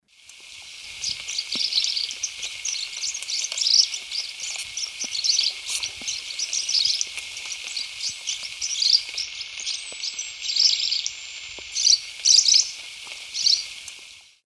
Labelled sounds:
Pale-footed Swallow (Orochelidon flavipes)
- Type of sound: call
- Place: Zamora-Chinchipe: Tapichalaca reserve, Quebrada Honda, Ecuador
- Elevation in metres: 2400
- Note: Moore et al. 2013: Bird Sounds of Ecuador DVD Perched group